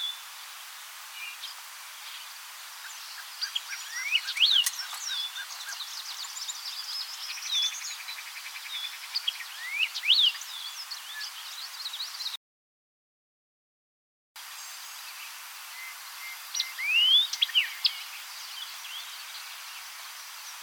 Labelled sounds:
White-eyed Vireo (Vireo griseus)
- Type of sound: song